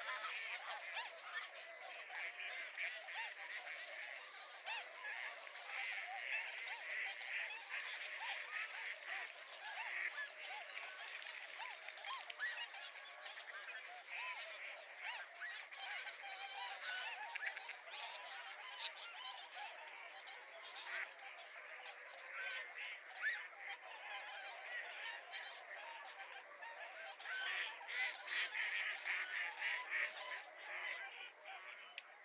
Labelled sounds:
Tundra Swan (Cygnus columbianus)
- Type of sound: call